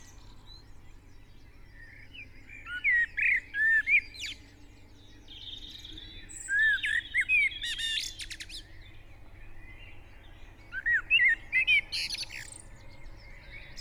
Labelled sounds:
Common Blackbird (Turdus merula)
- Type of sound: song
- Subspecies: merula
- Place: Ryedale District, (near Helperthorpe), North Yorkshire, England, United Kingdom
- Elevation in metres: 80
- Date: 2019-04-10 05:34